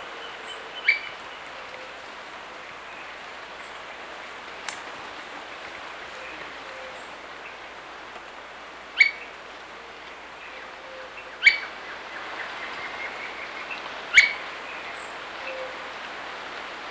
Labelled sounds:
Brown-crested Flycatcher (Myiarchus tyrannulus)
- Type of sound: call